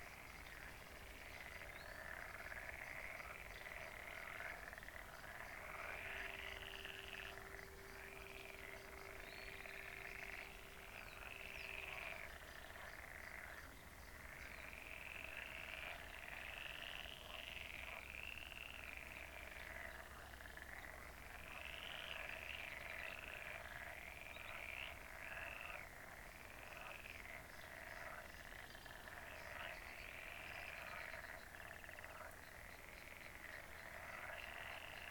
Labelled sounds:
Baillon's Crake (Zapornia pusilla)
- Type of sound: song